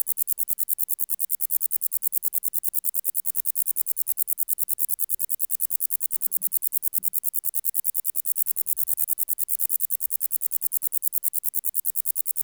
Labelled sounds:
Croatian Meadow Bush-cricket (Bicolorana kraussi)
- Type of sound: calling song